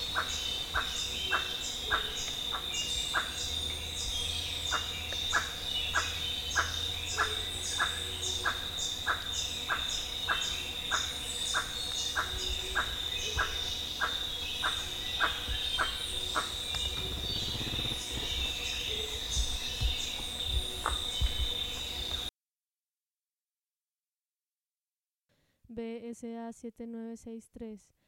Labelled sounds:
White-throated Toucanet (Aulacorhynchus albivitta)
- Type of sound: song